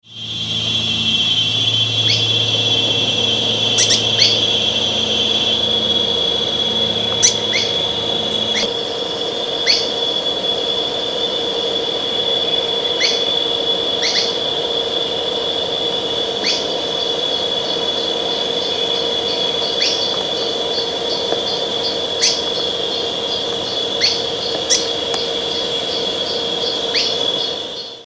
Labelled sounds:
White-throated Spadebill (Platyrinchus mystaceus)
- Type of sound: song
- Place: Itapecerica da Serra, SP, Brazil
- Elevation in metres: 800
- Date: 1994-11-27